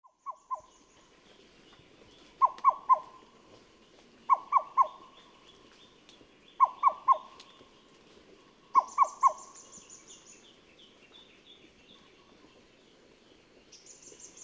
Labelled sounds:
Madagascar Cuckoo (Cuculus rochii)
- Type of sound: song
- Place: Ranomafana trail, Ranomafana NP, Fianarantsoa Prov., Madagascar
- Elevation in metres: 1000
- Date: 2015-11-01 16:34